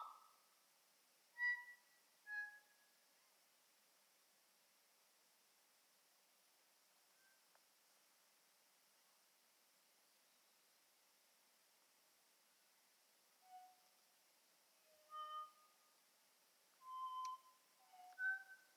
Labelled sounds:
North Island Kokako (Callaeas wilsoni)
- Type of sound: song